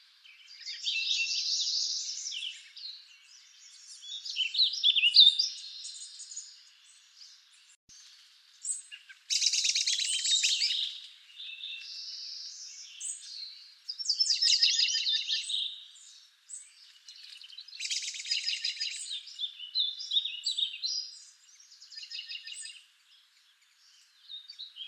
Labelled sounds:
American Robin (Turdus migratorius)
- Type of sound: call